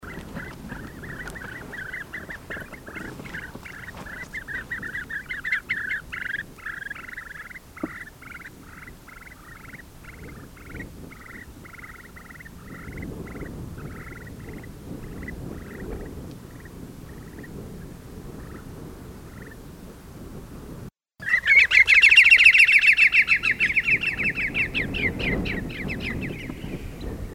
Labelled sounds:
Rufous-bellied Seedsnipe (Attagis gayi)
- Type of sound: call, flight call
- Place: La Rioja: near Mina Mejicana, Cerro Famatina, Argentina
- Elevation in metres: 3960
- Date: 2019-11-04 07:45
- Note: Pair copulating, then taking off when approached